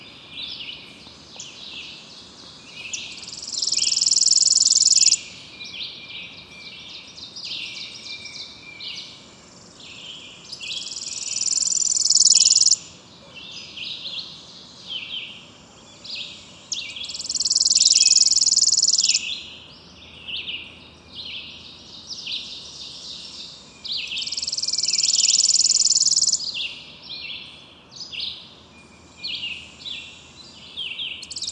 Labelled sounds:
Worm-eating Warbler (Helmitheros vermivorum)
- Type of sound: song
- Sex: male
- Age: adult
- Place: Skinner State Park (near Hadley), Hampshire County, Massachusetts, United States
- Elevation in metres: 280
- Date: 2021-05-26 06:00